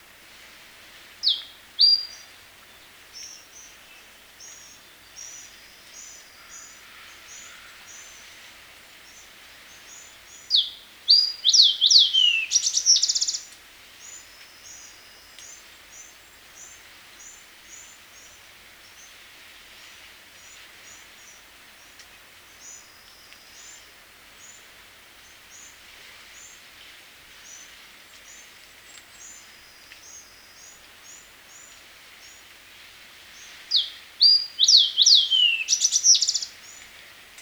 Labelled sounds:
Sooty Fox Sparrow (Passerella unalaschcensis)
- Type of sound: song